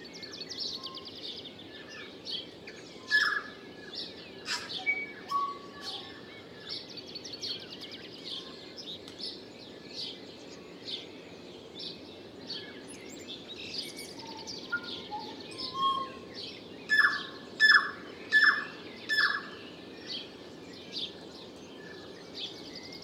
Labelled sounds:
Tui (Prosthemadera novaeseelandiae)
- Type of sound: song